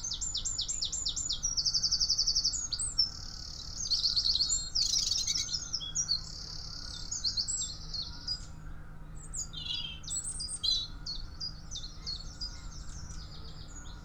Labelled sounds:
Eurasian Wren (Troglodytes troglodytes)
- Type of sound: song